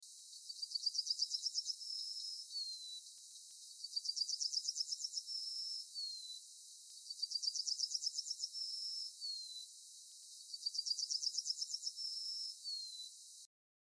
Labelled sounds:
Yellowhammer (Emberiza citrinella)
- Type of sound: song
- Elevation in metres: 232
- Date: 2011-04-23 18:00